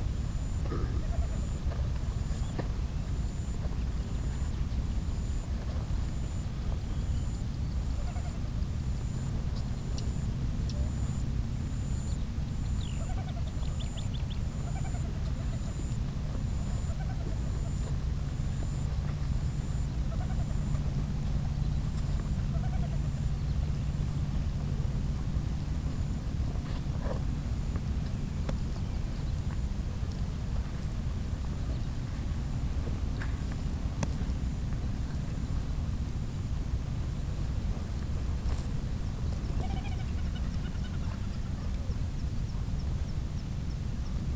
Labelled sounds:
Pheasant-tailed Jacana (Hydrophasianus chirurgus)